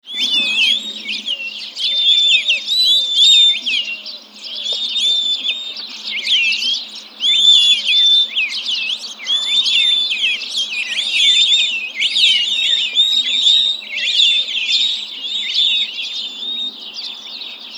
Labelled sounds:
Tristram's Starling (Onychognathus tristramii)
- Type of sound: call, flight call
- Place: Yotvata, Hevel Eilot, Southern District, Israel
- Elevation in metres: 80
- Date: 2015-04-04 10:00